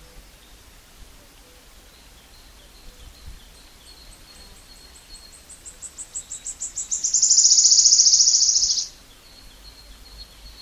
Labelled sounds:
Wood Warbler (Phylloscopus sibilatrix)